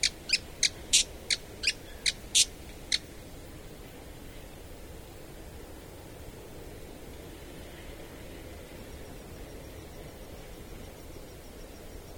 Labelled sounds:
Hooded Visorbearer (Augastes lumachella)
- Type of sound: song